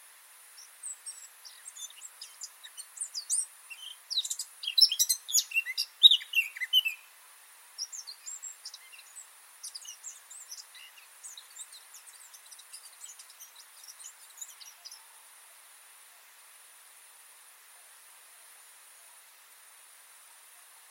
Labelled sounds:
Eurasian Blackcap (Sylvia atricapilla)
- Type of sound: song